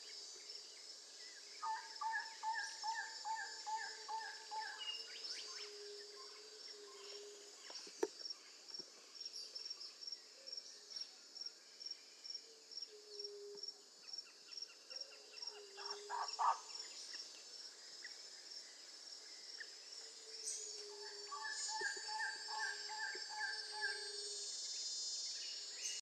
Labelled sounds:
Elegant Trogon (Trogon elegans)
- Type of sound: song